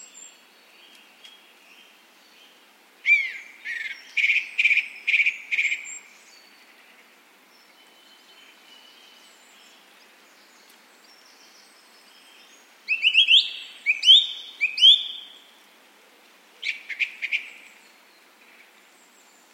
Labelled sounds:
Song Thrush (Turdus philomelos)
- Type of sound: song